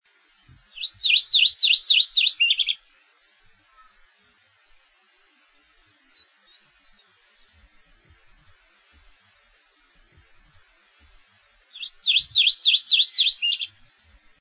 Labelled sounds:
Southern Yellowthroat (Geothlypis velata)
- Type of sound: song
- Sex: male
- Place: Valle Escondido, La Carolina, San Luis. Coordinates -32.48, -66.06, Argentina
- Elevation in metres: 1600
- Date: 2006-01-03 12:30
- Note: Songs from one male in a poplar thicket near a small stream